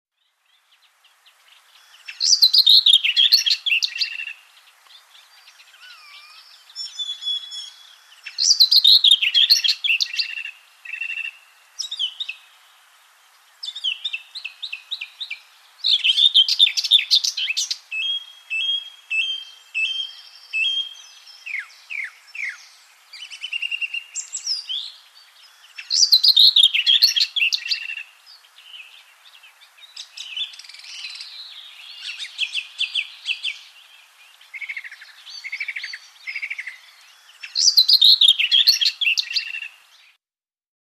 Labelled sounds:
Common Whitethroat (Curruca communis)
- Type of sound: song
- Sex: male
- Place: Laarne, East Flanders, Flemish Region, Belgium
- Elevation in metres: 10
- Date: 2006-06-25 15:00